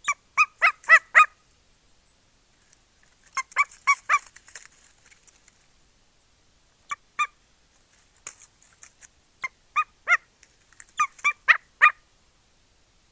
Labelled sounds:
Golden Eagle (Aquila chrysaetos)
- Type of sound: call